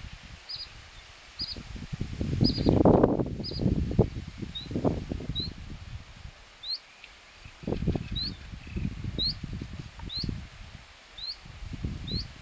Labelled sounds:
Bluethroat (Luscinia svecica)